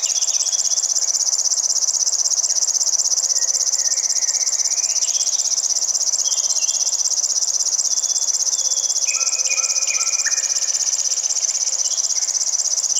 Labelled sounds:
River Warbler (Locustella fluviatilis)
- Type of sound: song